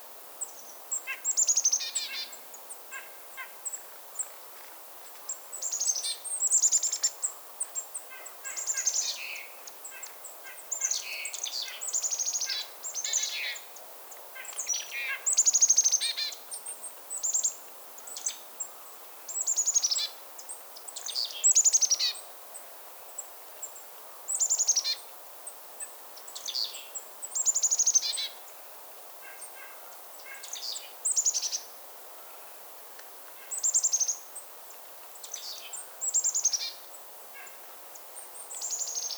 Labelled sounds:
Carolina Chickadee (Poecile carolinensis)
- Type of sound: call